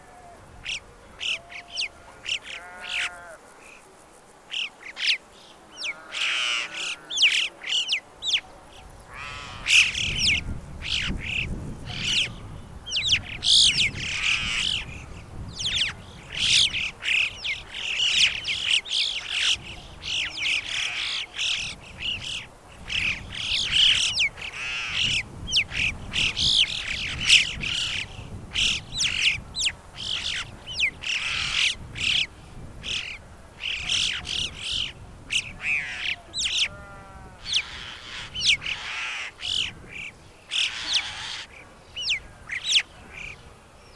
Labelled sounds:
Alpine Chough (Pyrrhocorax graculus)
- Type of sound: flight call
- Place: Abreuvoir-Sentier_2_depuis_Bagargiak (near Larrau), Pyrénées-Atlantiques, Nouvelle-Aquitaine, France
- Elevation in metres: 1400
- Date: 2023-08-23 14:00
- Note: A flock of around 50 birds in flight. Not filtered